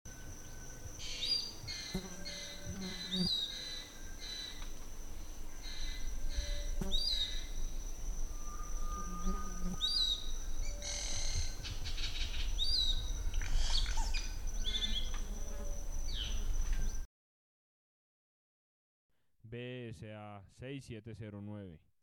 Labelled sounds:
Yellow-rumped Cacique (Cacicus cela)
- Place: PNN Chiribiquete, cunaré- Amú, Colombia
- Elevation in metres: 350
- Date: 2001-01-02